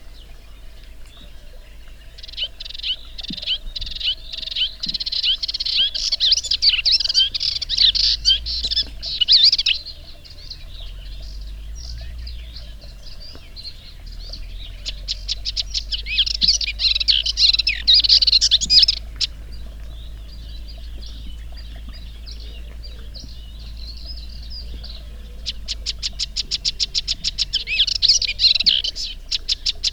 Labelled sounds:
Melodious Warbler (Hippolais polyglotta)
- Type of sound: song
- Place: Saint-Bauzille-de-Putois, Hérault, Occitanie, France
- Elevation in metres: 170
- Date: 2017-05-19 10:00
- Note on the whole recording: Tascam DR05 (48kHz-24bits) - Parabole Wildtronics. Mixed with Audacity. 34 - Saint-Bauzille-du-Putois, le Triadou, le 19 mai 2017